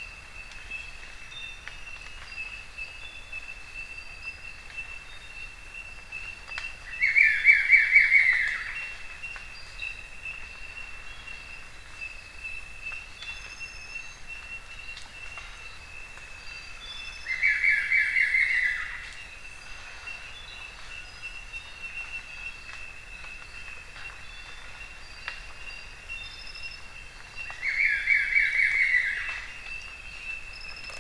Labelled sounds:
Amazonian Barred Woodcreeper (Dendrocolaptes certhia)
- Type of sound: song